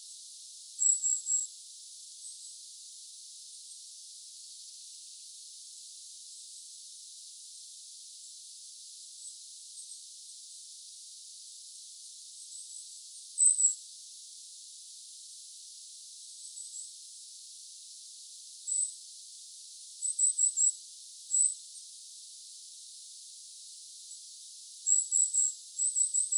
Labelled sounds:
Goldcrest (Regulus regulus)
- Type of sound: call